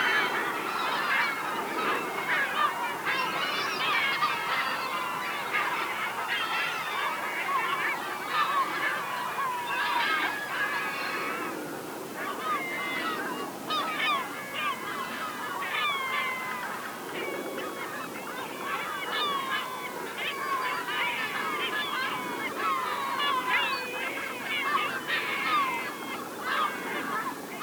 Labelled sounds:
Kelp Gull (Larus dominicanus)